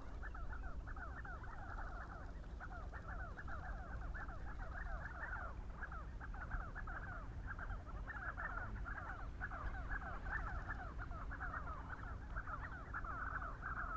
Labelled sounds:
Spotted Sandgrouse (Pterocles senegallus)
- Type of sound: call